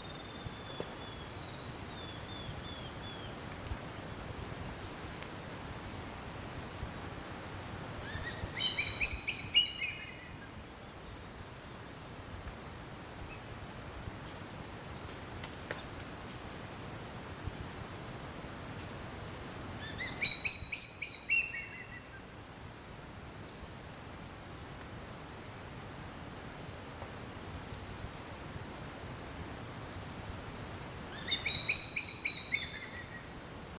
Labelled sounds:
Common Black Hawk (Buteogallus anthracinus)
- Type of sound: Call